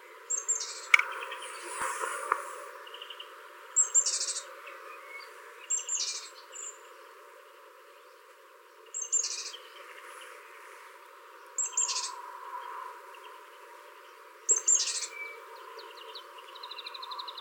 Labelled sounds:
European Greenfinch (Chloris chloris)